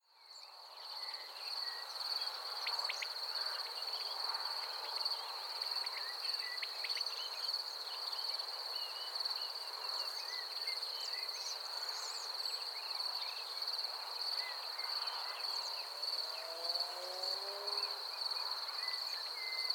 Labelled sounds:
Common Quail (Coturnix coturnix)
- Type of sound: song
- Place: Naturpark Stromberg-Heuchelberg, Baden-Württemberg, Germany
- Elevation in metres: 240
- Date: 2016-05-25